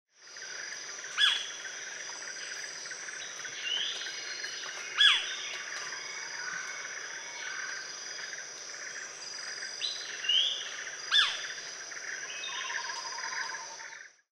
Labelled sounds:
Hooded Pitta (Pitta sordida)
- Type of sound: call
- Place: Kawag Danum, Sabah, Borneo, Malaysia
- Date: 2017-02-15 07:15